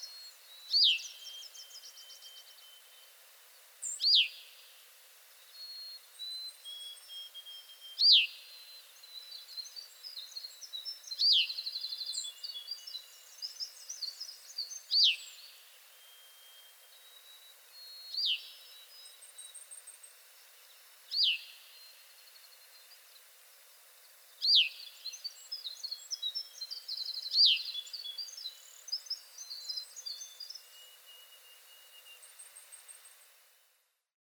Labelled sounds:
Bicknell's Thrush (Catharus bicknelli)